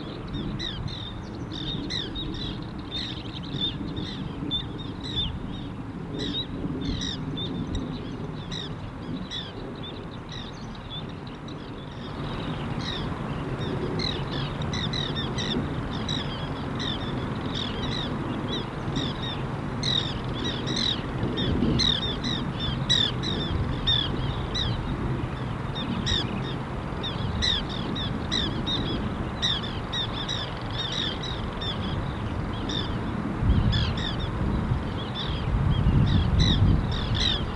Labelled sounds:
Small Pratincole (Glareola lactea)
- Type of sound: flight call